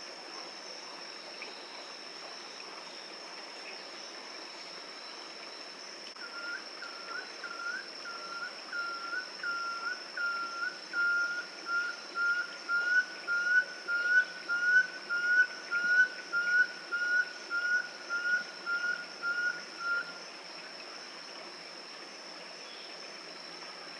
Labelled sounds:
Uniform Crake (Amaurolimnas concolor)
- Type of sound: song